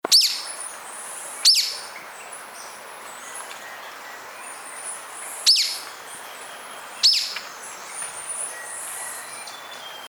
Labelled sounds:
Golden-crowned Flycatcher (Myiodynastes chrysocephalus)
- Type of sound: call
- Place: Tandayapa Bird Lodge, Pichincha, Ecuador
- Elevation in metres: 1800
- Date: 2017-11-17 07:00
- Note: about 20ft away on a wire at forest edge